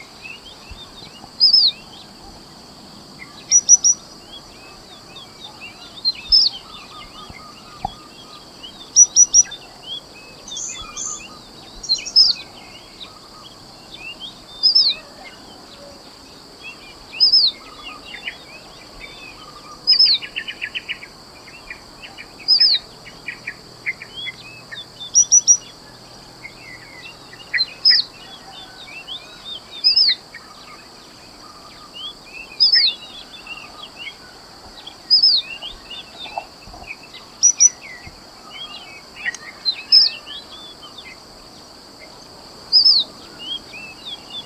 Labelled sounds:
Red Avadavat (Amandava amandava)
- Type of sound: subsong